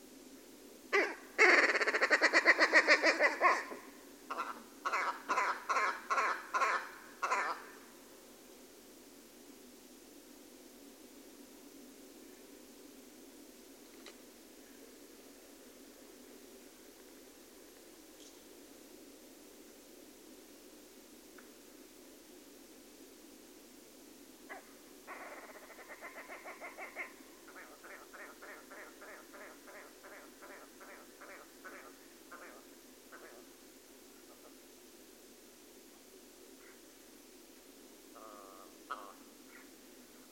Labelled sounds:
Willow Ptarmigan (Lagopus lagopus)
- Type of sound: song
- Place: Straumsbukta SNI, Norway
- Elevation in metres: 15
- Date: 2013-02-03 05:30
- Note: Zoom H4n, Telinga Stereo PIP Recorder left all night, The Zoom creating 2 hour long files as long as there is space on the SD-card